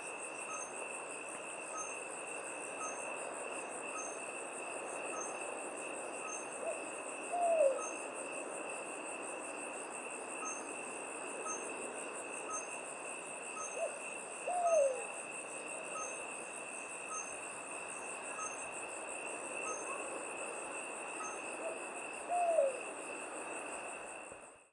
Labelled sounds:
Northern White-faced Owl (Ptilopsis leucotis)
- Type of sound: song